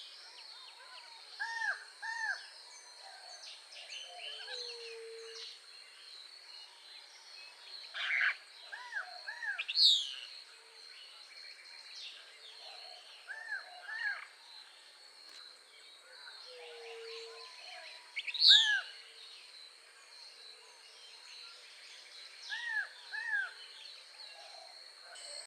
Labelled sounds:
Sinaloa Crow (Corvus sinaloae)
- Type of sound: call